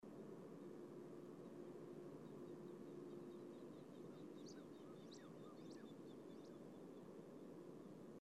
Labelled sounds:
Common Shelduck (Tadorna tadorna)
- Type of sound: nocturnal flight call
- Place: Gent, Oost-Vlaanderen, Vlaanderen, Belgium
- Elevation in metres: 10
- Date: 2020-04-22 22:30